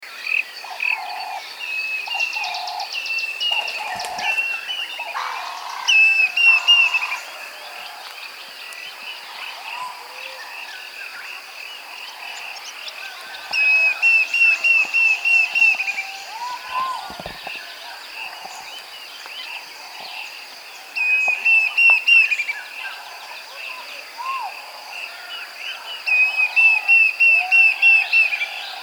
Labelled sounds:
Diederik Cuckoo (Chrysococcyx caprius)
- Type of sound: song
- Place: Malawi - Vwaza Marsh NP, north entrance, nr Rumphi, Northern Region, Malawi
- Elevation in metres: 1200
- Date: 2015-11-30 06:34